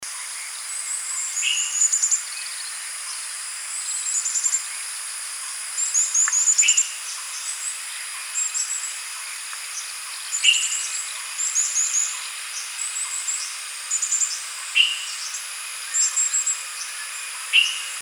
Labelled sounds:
Chestnut-bellied Tit (Sittiparus castaneoventris)
- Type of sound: song
- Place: Heping District, Taichung City, Taiwan
- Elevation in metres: 800
- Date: 2014-05-08 12:36